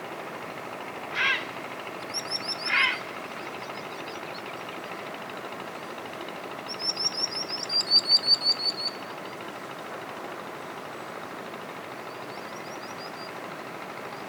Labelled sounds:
Common Sandpiper (Actitis hypoleucos)